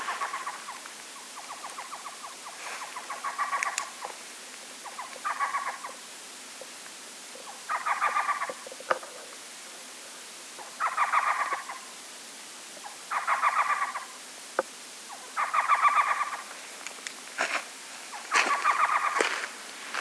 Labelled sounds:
Elf Owl (Micrathene whitneyi)
- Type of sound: song
- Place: Bill Williams River NWR, Arizona, United States
- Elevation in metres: 140
- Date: 2015-03-10 20:20
- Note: Same bird as XC233500 Bird responded to survey training playback (permits for playing were had) chattering from a cavity in a Saguaro on edge of a riparian system. Audio slightly clipped and amplified from longer recording